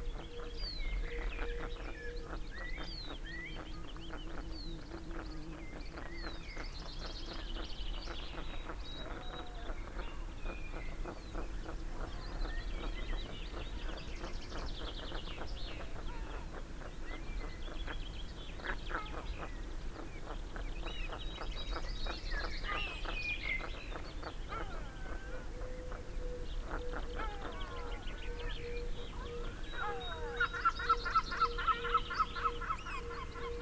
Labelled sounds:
Red-breasted Merganser (Mergus serrator)
- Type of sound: call